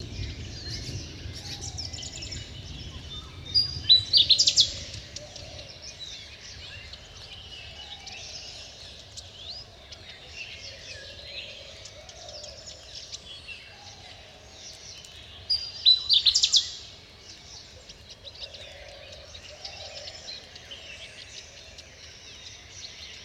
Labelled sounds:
Pale-footed Bush Warbler (Urosphena pallidipes)
- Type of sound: song
- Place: Karwapani-Asarori Fireline, Dehradun, Uttarakhand, India
- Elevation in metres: 600
- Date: 2019-04-16 06:30